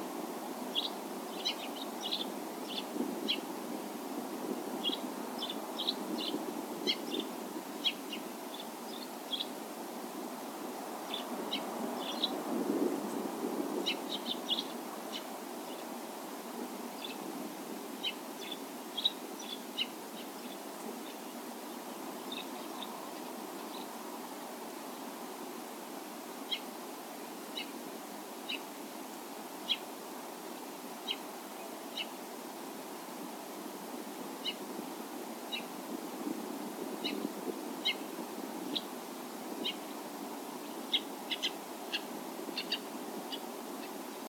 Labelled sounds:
Eurasian Tree Sparrow (Passer montanus)